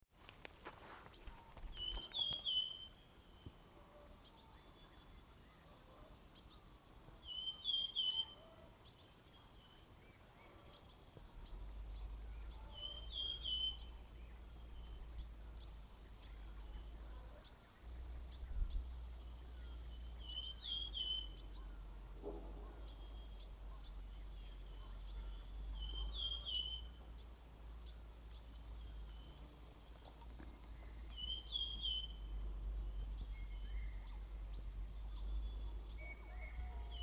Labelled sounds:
Black-throated Sunbird (Aethopyga saturata)
- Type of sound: call
- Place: Lava, Darjeeling, West Bengal, India
- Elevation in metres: 2100
- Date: 2016-05-20 11:15